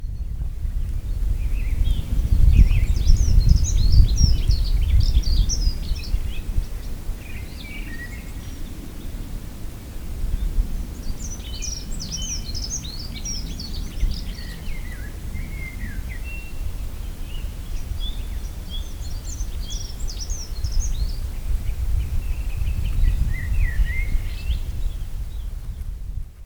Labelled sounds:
Dunnock (Prunella modularis)
- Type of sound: song
- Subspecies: modularis
- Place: Haut-Jura, Ain, France
- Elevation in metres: 1300
- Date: 2013-05-27 11:30